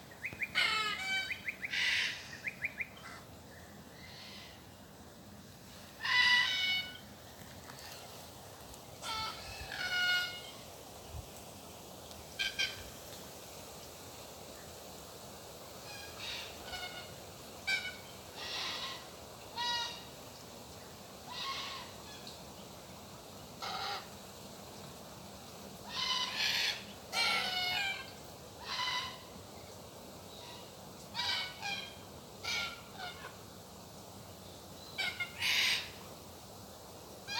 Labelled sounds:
Red-tailed Black Cockatoo (Calyptorhynchus banksii)
- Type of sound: call
- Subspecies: macrorhynchus
- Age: adult
- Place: Moth Block (Casuarina Coastal Reserve Land Care Group) (near Tiwi), Darwin Municipality, Northern Territory, Australia
- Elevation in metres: 10
- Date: 2022-04-24 14:57
- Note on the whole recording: calls from flock resting in low trees next to mangroves